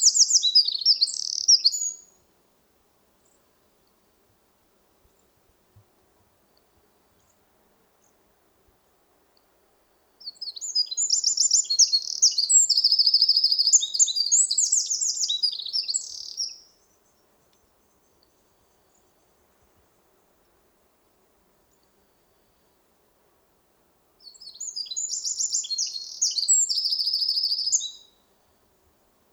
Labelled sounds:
Eurasian Wren (Troglodytes troglodytes)
- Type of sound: song